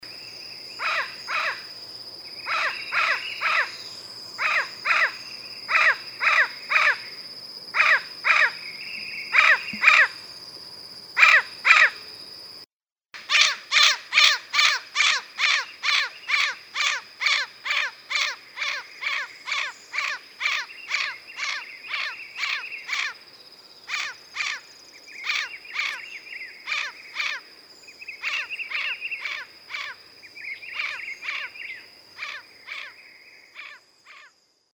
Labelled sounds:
Vinaceous-breasted Amazon (Amazona vinacea)
- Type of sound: call
- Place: Santa Catarina; near Urubici, Brazil
- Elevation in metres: 915
- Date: 2002-11-28 07:39
- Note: Beside SC-430 main road. Humid submontane forest with much bamboo. Single bird in a tree and then flying off